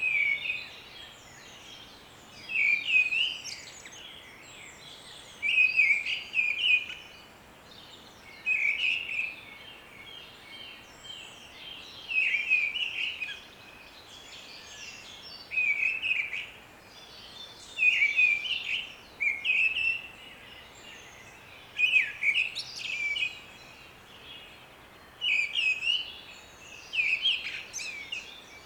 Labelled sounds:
Mistle Thrush (Turdus viscivorus)
- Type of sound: song